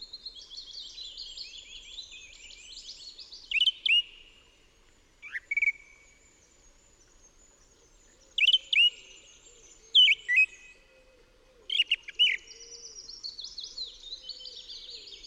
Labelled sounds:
Mistle Thrush (Turdus viscivorus)
- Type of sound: song